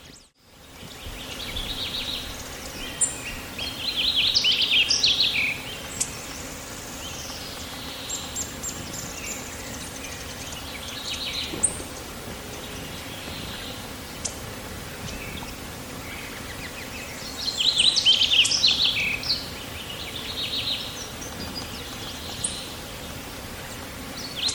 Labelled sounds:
Southern Yellowthroat (Geothlypis velata)
- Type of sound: song